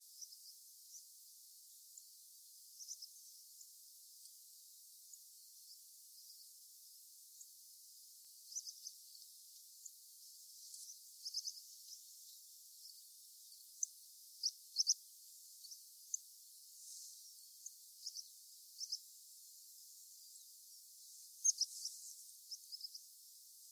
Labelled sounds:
Rustic Bunting (Emberiza rustica)
- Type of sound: flight call
- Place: Bloemendaal, Bloemendaal, North Holland, Netherlands
- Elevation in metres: 10
- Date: 2013-09-25 10:00